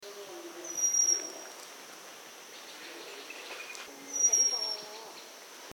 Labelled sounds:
Blue Whistling Thrush (Myophonus caeruleus)
- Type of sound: song?
- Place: Cuc Phuong NP, Vietnam
- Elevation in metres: 500
- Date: 2010-02-21 12:40
- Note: Best I have, calling often -especially when I was mic-less (a shame in itself!)